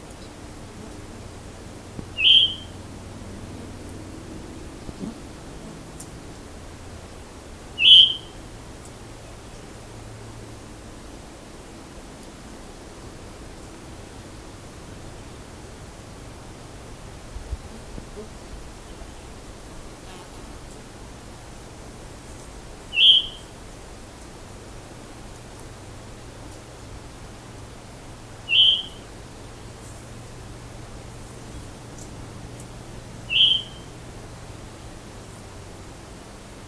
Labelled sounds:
Veery (Catharus fuscescens)